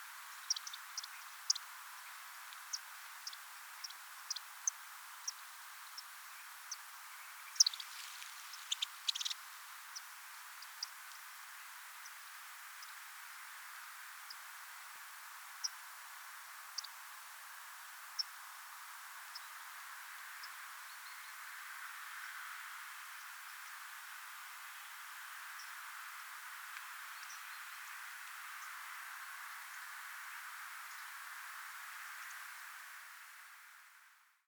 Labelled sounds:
Yellowhammer (Emberiza citrinella)